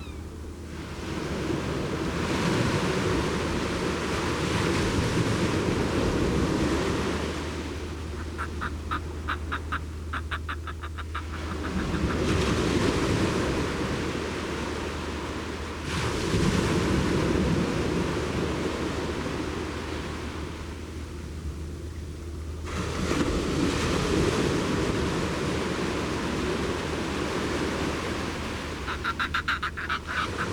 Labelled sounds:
Northern Fulmar (Fulmarus glacialis)
- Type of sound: call